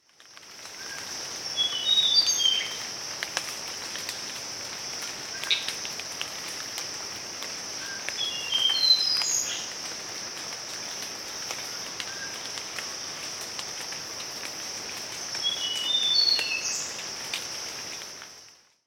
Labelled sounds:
Tickell's Blue Flycatcher (Cyornis tickelliae)
- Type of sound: song
- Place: Sinharaja Forest Reserve, Sri Lanka
- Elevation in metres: 650
- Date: 2014-05-29 07:30